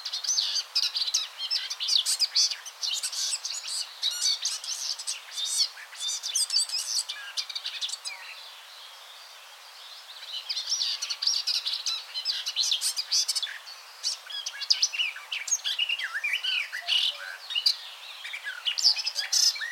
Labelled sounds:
Garden Warbler (Sylvia borin)
- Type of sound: song